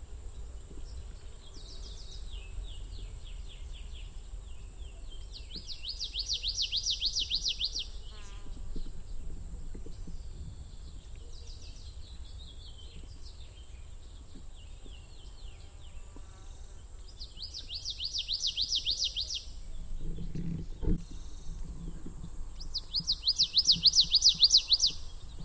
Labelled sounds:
Hooded Yellowthroat (Geothlypis nelsoni)